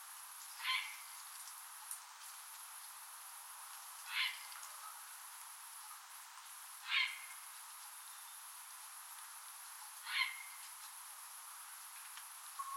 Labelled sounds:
Grey Heron (Ardea cinerea)
- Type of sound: flight call